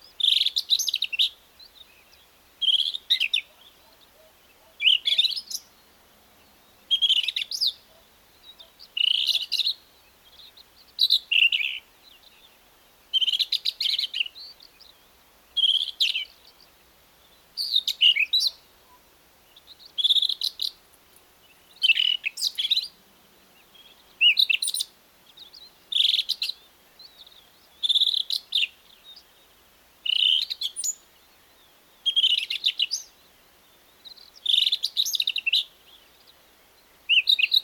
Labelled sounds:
Rufous-tailed Scrub Robin (Cercotrichas galactotes)
- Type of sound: song